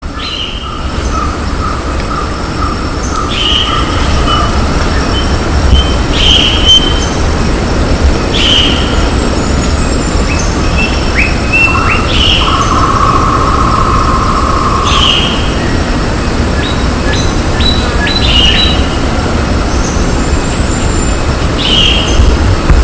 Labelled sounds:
Javan Cuckooshrike (Coracina javensis)
- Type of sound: call
- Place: Bedugul, Tabanan, Bali, Indonesia
- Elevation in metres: 1400
- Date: 2018-10-07 14:30
- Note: In the tropical forest in an open area ; 2 birds seen but one heard